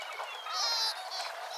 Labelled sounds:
Great Shearwater (Ardenna gravis)
- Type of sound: call
- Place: Baie d'Audierne, France
- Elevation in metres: 0
- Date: 2023-09-03 13:00
- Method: in the hand